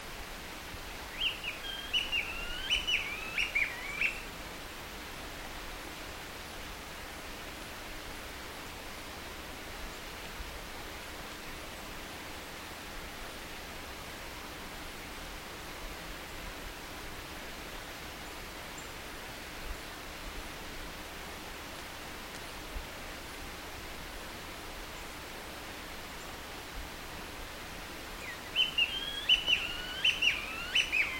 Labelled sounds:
Strong-billed Woodcreeper (Xiphocolaptes promeropirhynchus)
- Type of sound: song
- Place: Colombia PNN Chingaza, sector Palacio, Colombia
- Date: 2005-07-06 9:13